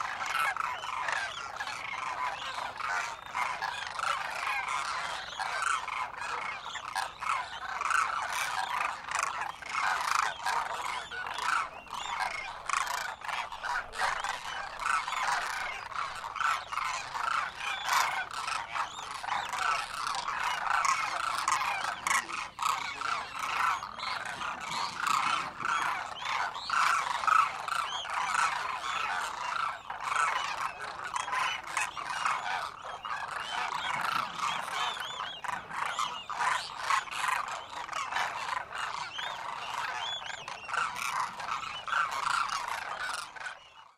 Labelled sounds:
Demoiselle Crane (Grus virgo)
- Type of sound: call